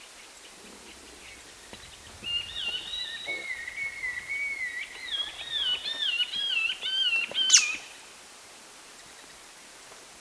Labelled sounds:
Rufous-browed Peppershrike (Cyclarhis gujanensis)
- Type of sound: call, dawn song
- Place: Gutierrez (near Yuma), Cordillera, Departamento de Santa Cruz, Bolivia
- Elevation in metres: 900
- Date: 2022-06-04 6:49
- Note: We think it is a Rufous-browed Peppershrike and at the end of the "song" a call of Philydor rufum